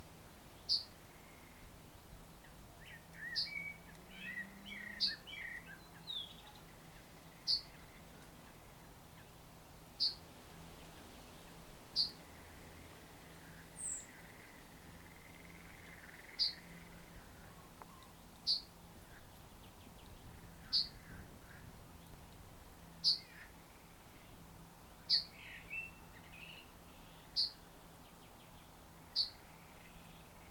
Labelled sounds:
Yellowhammer (Emberiza citrinella)
- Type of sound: call
- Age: adult
- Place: Arrondissement d'Abbeville (near Noyelles-sur-Mer), Somme, Hauts-de-France, France
- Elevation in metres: 10
- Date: 2022-05-28 14:36